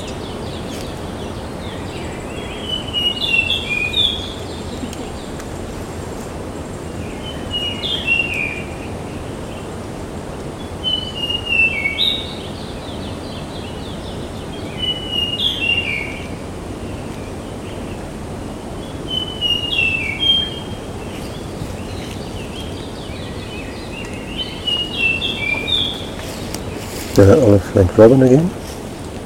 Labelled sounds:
Olive-flanked Ground Robin (Cossypha anomala)
- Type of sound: song